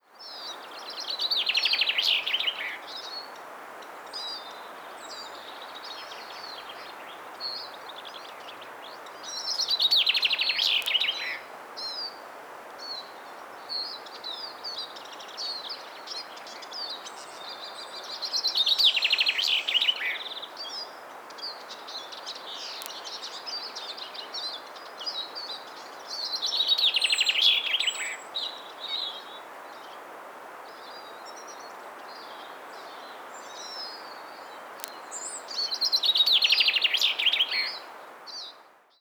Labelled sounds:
Common Chaffinch (Fringilla coelebs)
- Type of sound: song
- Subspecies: maderensis
- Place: Madeira, Madeira, Portugal
- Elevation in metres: 1400
- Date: 2016-05-02 08:30